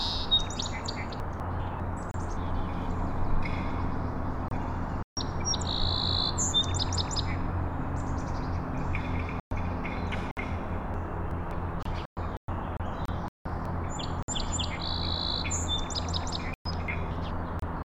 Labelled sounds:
Red-winged Blackbird (Agelaius phoeniceus)
- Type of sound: call
- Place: High Park, Toronto, Toronto Division, Ontario, Canada
- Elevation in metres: 110
- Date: 2018-07-20 07:00
- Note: Roosting